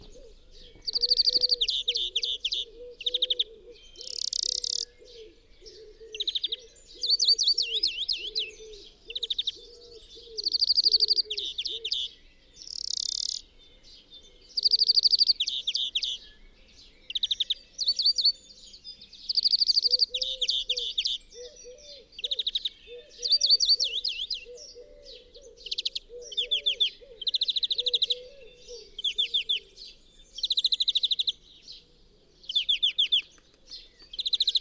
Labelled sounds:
European Greenfinch (Chloris chloris)
- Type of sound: call, song
- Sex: male
- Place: Ryedale District (near Helperthorpe), North Yorkshire, England, United Kingdom
- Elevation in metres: 80
- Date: 2014-04-14 05:57
- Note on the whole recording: Greenfinch song and call ... not filtered ... parabolic